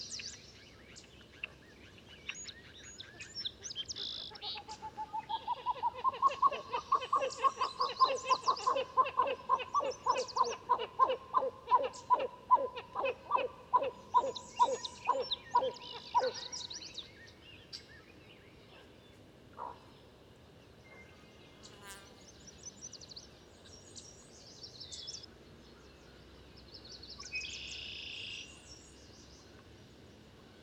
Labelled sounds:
Pied-billed Grebe (Podilymbus podiceps)